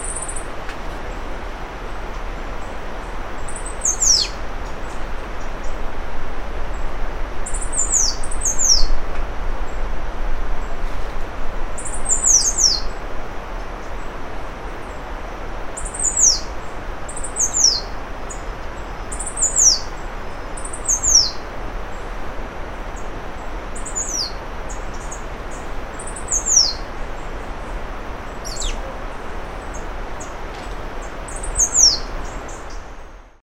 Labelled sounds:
Yellow-throated Tanager (Iridosornis analis)
- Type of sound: Song?